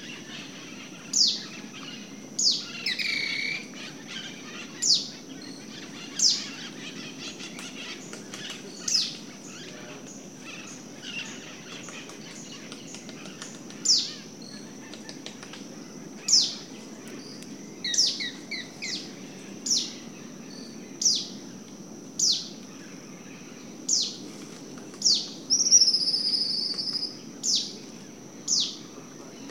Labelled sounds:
Black-throated Antbird (Myrmophylax atrothorax)
- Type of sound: call